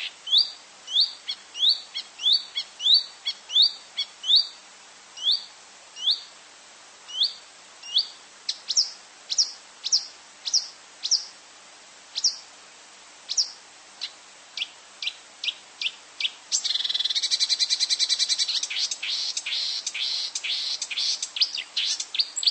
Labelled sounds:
Marsh Warbler (Acrocephalus palustris)
- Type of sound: song